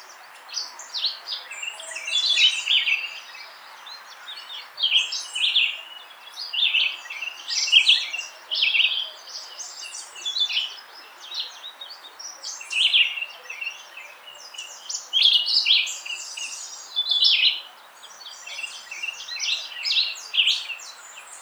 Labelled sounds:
Red-eyed Vireo (Vireo olivaceus)
- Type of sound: song
- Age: adult
- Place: Durham, Orange County, North Carolina, United States
- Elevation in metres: 150
- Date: 2023-05-10 09:00
- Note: by likely nest